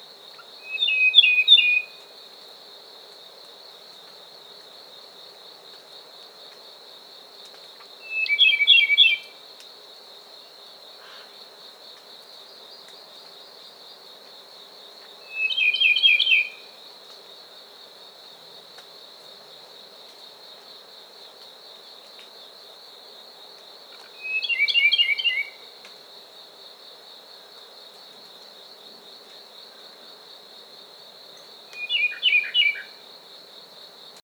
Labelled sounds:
Ryukyu Robin (Larvivora komadori)
- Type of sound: song